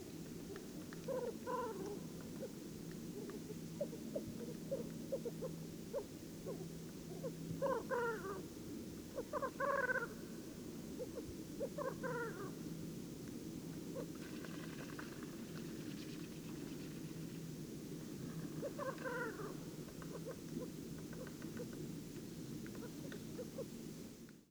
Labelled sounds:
Black Grouse (Lyrurus tetrix)
- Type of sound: call, song
- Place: Bäcksjön, Umeå, Västerbottens län, Sweden
- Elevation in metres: 70
- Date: 2018-03-22 06:30